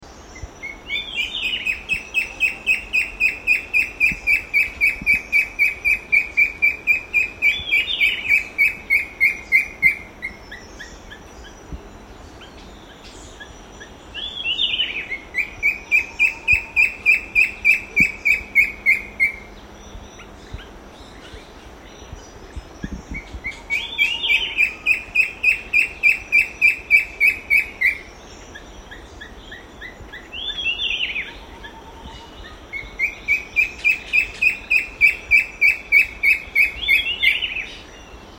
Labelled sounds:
Cocoa Woodcreeper (Xiphorhynchus susurrans)
- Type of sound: call
- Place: El Valle, Cocle Province, Panama
- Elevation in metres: 600
- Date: 2007-07-30 11:00